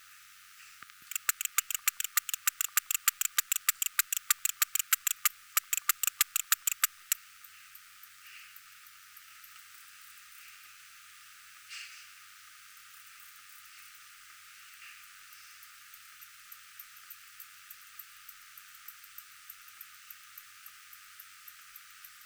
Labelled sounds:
Hvar Saw Bush-cricket (Barbitistes kaltenbachi)
- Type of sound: ? calling song
- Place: Dalmatien, Island of Hvar, Bogomolje (Likova Glava) (16° 59' E, 43° 9' N), coll. M. & K.-G. Heller, location:, Croatia
- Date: 2006-06-01 21:00